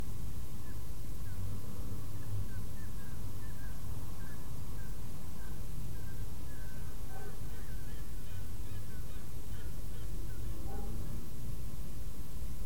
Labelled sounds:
Common Scoter (Melanitta nigra)
- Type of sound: flight call, nocturnal flight call
- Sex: female, male
- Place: Great Britain (near Hunmanby), North Yorkshire, England, United Kingdom
- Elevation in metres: 60
- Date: 2022-04-09 23:16